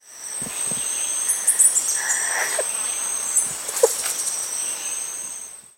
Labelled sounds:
Opal-rumped Tanager (Tangara velia)
- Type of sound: song
- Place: Roura, Beauséjour, French Guiana
- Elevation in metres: 110
- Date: 2019-10-06 16:00